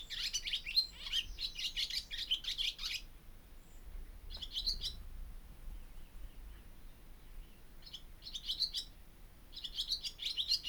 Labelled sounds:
Barn Swallow (Hirundo rustica)
- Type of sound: song